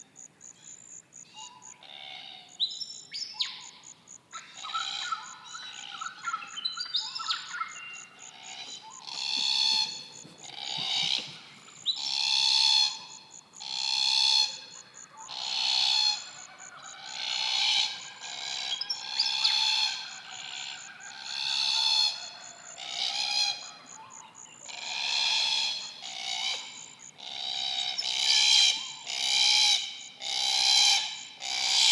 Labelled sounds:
Glossy Black Cockatoo (Calyptorhynchus lathami)
- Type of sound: call
- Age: adult
- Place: The Pilliga, Narrabri Shire, New South Wales, Australia
- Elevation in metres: 320
- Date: 2018-12-09 06:30
- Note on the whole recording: Extracted from 80 min dawn chorus soundscape recording. Glossy Black Cockatoos roost here at Salt Caves Dam then head off for the day to feed on casuarina then return in the evenings